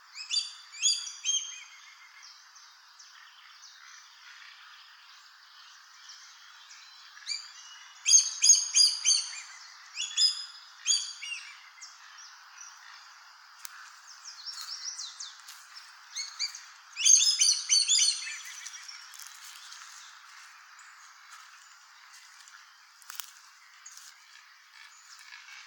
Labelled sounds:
Common Black Hawk (Buteogallus anthracinus)
- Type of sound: song